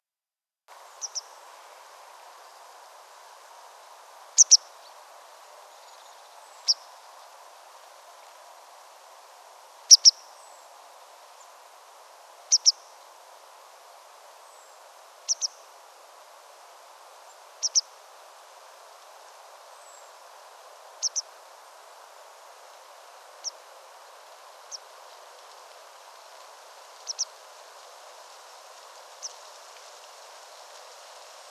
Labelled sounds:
Grey Wagtail (Motacilla cinerea)
- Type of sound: flight call
- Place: Forêt de Sénart (near Draveil), Essonne, Île-de-France, France
- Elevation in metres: 90
- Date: 2004-10-08 11:30